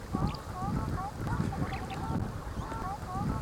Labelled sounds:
Ruddy Shelduck (Tadorna ferruginea)
- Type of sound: call
- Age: adult
- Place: Pontorson, Manche, Normandie, France
- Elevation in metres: 10
- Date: 2023-01-13 11:00